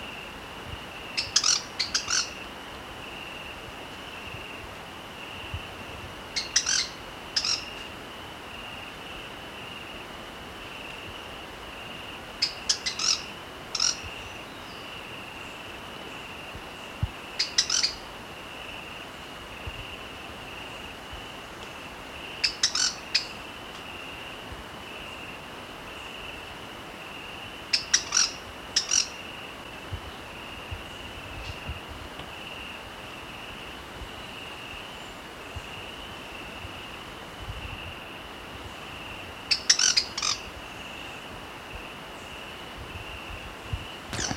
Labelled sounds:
Black-and-white Tody-Flycatcher (Poecilotriccus capitalis)
- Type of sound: call